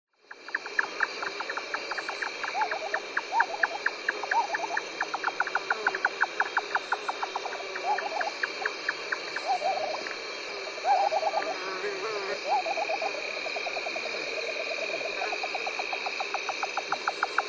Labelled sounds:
Swamp Nightjar (Caprimulgus natalensis)
- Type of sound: song
- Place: Nyachisala Forest, Kakoma, Mwinilunga, Northwestern Province, Zambia
- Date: 2019-09-17 19:00